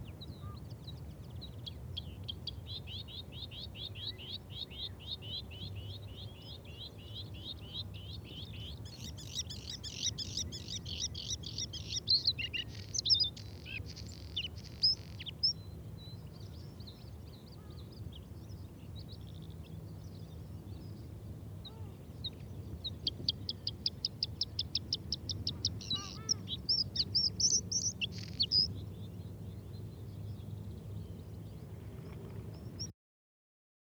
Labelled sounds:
Bluethroat (Luscinia svecica)
- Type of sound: song